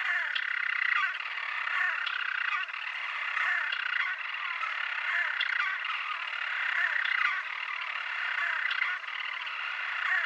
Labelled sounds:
European Storm Petrel (Hydrobates pelagicus)